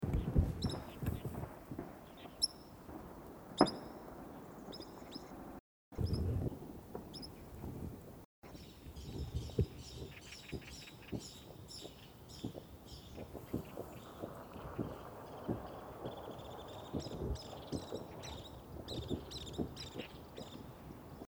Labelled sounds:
Pied Kingfisher (Ceryle rudis)
- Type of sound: flight call
- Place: Wuhan, Hubei, China
- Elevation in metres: 20
- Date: 2023-01-07 14:00